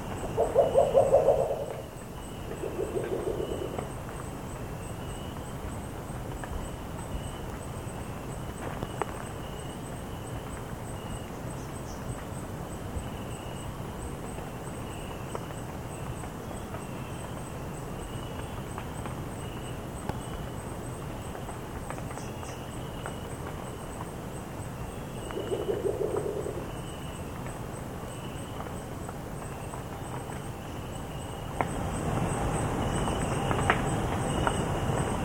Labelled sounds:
Band-bellied Owl (Pulsatrix melanota)
- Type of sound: song